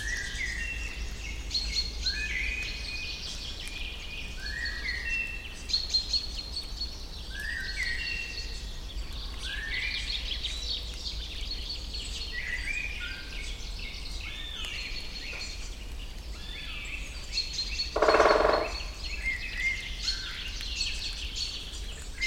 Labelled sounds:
Great Spotted Woodpecker (Dendrocopos major)